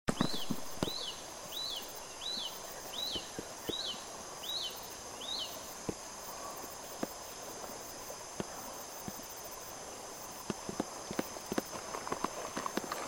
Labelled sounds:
Dwarf Honeyguide (Indicator pumilio)
- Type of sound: call
- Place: Mubwindi Swamp, Western Region, Uganda
- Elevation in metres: 1900
- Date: 2012-06-02 11:30
- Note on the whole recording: Calling strongly and seen well